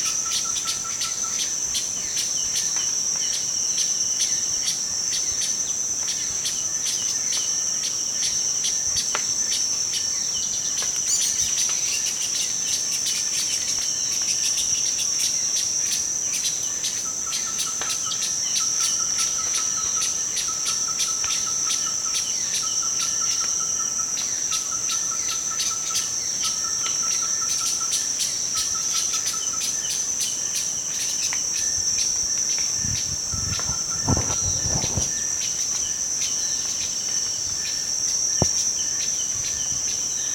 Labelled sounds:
Cassin's Malimbe (Malimbus cassini)
- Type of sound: begging call